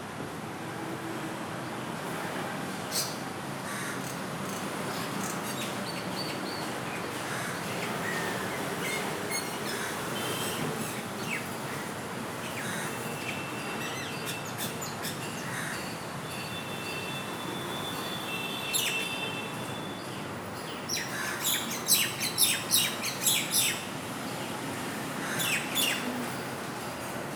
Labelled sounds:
Common Myna (Acridotheres tristis)
- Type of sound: call